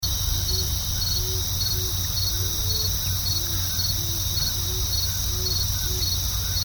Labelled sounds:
Great Horned Owl (Bubo virginianus)
- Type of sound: song
- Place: Copan, Honduras
- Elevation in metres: 750
- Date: 2014-10-15 18:00
- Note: Se escuchó una pareja